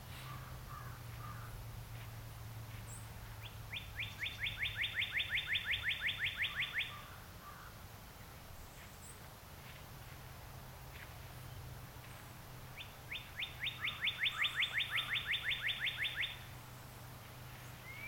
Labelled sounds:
Northern Cardinal (Cardinalis cardinalis)
- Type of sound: song